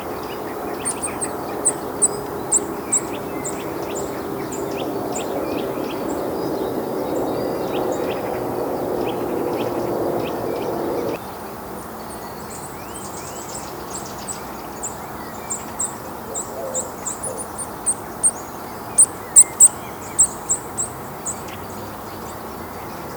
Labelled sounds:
Eurasian Nuthatch (Sitta europaea)
- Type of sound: begging call
- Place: Amersfoort, Amersfoort, Utrecht, Netherlands
- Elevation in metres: 30
- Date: 2021-06-02 06:35
- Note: any suggestion for the high pitch call series? Thanks, Frank